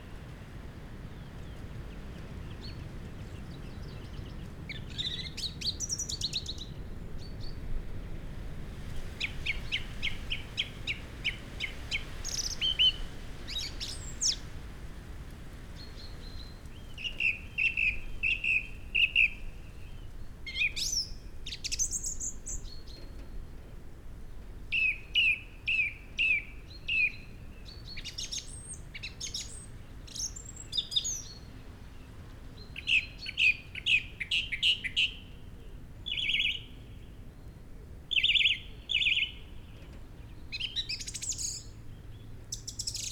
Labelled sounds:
Song Thrush (Turdus philomelos)
- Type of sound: song